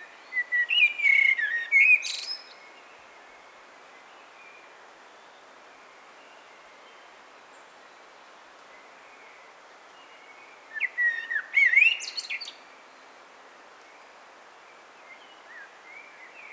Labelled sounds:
Common Blackbird (Turdus merula)
- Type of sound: song